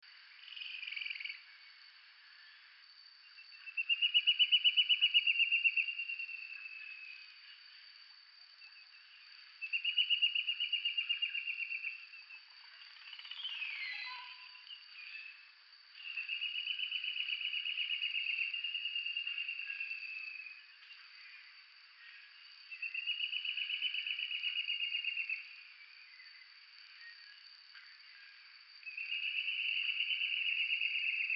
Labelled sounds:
Western Fire-eye (Pyriglena maura)
- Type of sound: call, duet, song
- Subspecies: hellmayri
- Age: adult
- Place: Refugio Volcanes, Samaipata, Florida, Santa Cruz Department, Bolivia
- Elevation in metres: 1000
- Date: 2021-11-24 08:50
- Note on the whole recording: seen at this spot, though not actually making the call; low in forest; interval shortened at 0:03 from 6 minutes later, two birds singing